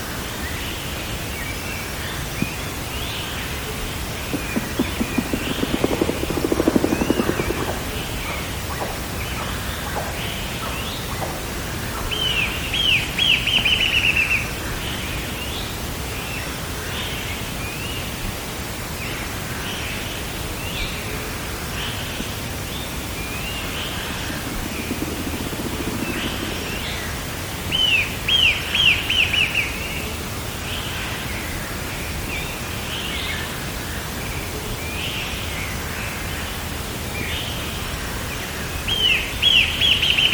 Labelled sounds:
Narrow-billed Woodcreeper (Lepidocolaptes angustirostris)
- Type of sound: song